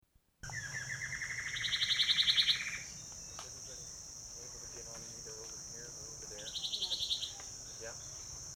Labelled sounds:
Frilled Monarch (Arses telescopthalmus)
- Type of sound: call
- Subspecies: henkei
- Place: Vanapa River area, Central Province, Papua New Guinea
- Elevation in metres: 30
- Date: 1996-08-02
- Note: Reference: NG1: 11:00-11:30